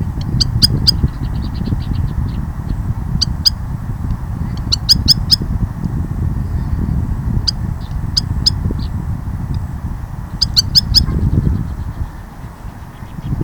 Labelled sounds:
Spur-winged Lapwing (Vanellus spinosus)